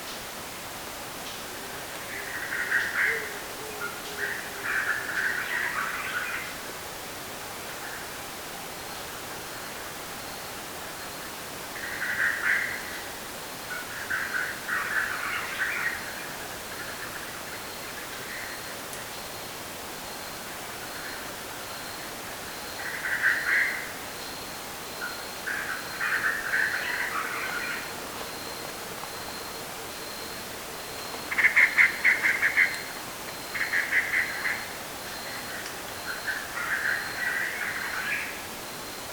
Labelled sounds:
Little Greenbul (Eurillas virens)
- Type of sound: song